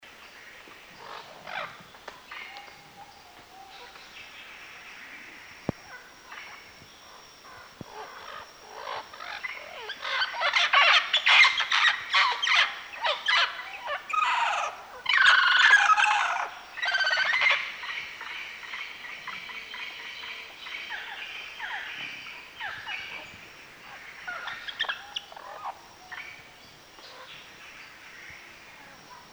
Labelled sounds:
Northern Mealy Amazon (Amazona guatemalae)
- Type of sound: call
- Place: Rio Bravo Research Area, Orange Walk Dist., Belize
- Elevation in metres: 100
- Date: 1994-02-19
- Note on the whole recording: Natural caterwauling from perched pair